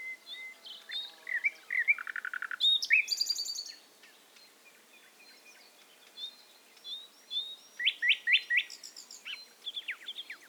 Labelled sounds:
Common Nightingale (Luscinia megarhynchos)
- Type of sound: song